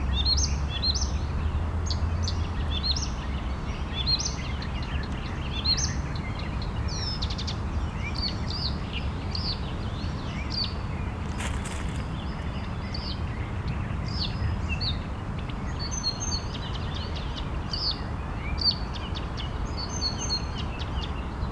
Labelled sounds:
Blyth's Reed Warbler (Acrocephalus dumetorum)
- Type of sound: song